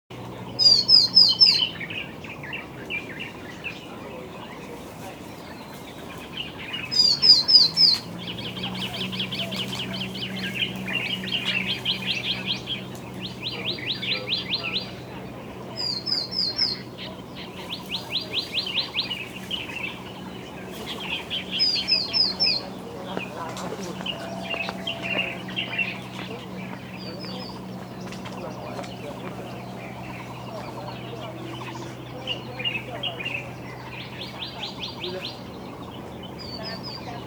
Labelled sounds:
Vinous-throated Parrotbill (Sinosuthora webbiana)
- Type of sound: call
- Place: Baguashan Hawk-platform, Changhua City, Changhua County, Taiwan Province, Taiwan
- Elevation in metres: 130
- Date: 2018-03-24 06:33
- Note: Tascam DR100 MKIII + Rode NTG3 About 5m away